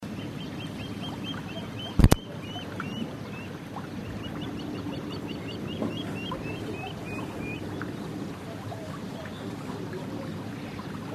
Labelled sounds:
Western Osprey (Pandion haliaetus)
- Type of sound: call
- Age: adult
- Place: Kharré, Trarza, Mauritania
- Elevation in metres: 10
- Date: 2022-11-01 12:00
- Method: in the hand